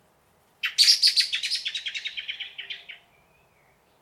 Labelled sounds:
Common Blackbird (Turdus merula)
- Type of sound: alarm call
- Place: Châlons-en-Champagne, Marne, Grand Est, France
- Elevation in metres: 90
- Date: 2018-11-14 00:00